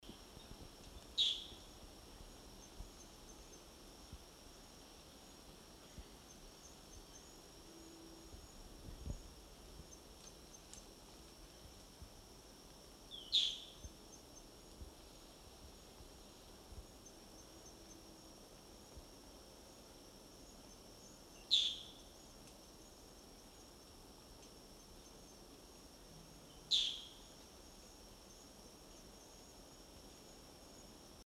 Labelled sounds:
Red-headed Manakin (Ceratopipra rubrocapilla)
- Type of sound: call
- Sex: male
- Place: União Biological Reserve, Casimiro de Abreu / Rio das Ostras, Rio de Janeiro, Brazil
- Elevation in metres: 50
- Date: 2014-07-03 14:30